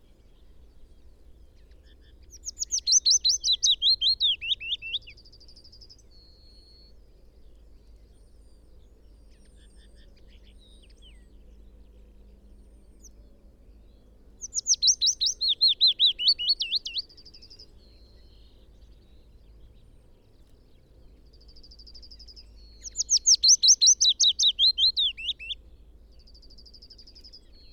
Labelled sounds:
Willow Warbler (Phylloscopus trochilus)
- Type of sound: song